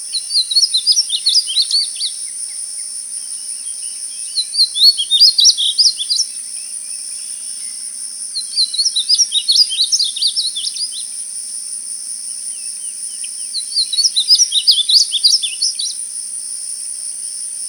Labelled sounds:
Painted Bunting (Passerina ciris)
- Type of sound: song